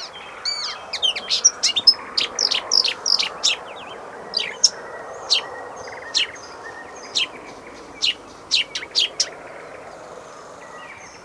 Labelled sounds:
Marsh Warbler (Acrocephalus palustris)
- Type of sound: song